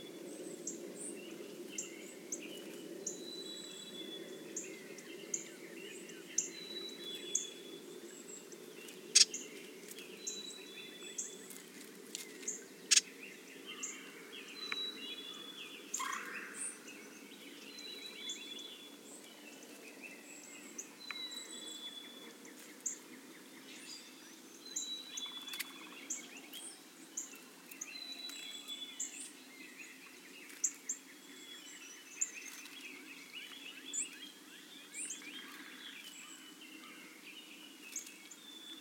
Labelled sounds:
Ruby-crowned Kinglet (Corthylio calendula)
- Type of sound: call